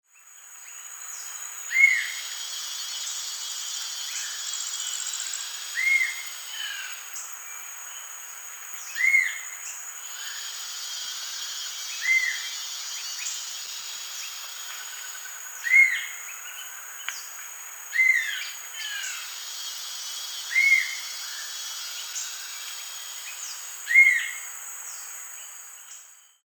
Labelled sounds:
Slate-colored Grosbeak (Saltator grossus)
- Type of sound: call, calls
- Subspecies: saturatus
- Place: Esmeraldas: Awacachi Biological Corridor, Río Bogotá area, Ecuador
- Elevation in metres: 100